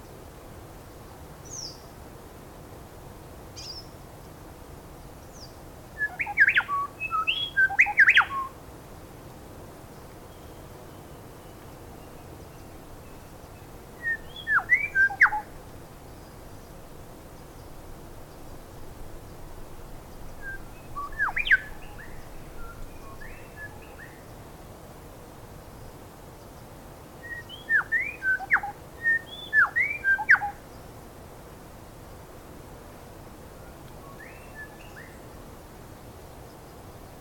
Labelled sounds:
Whiskered Wren (Pheugopedius mystacalis)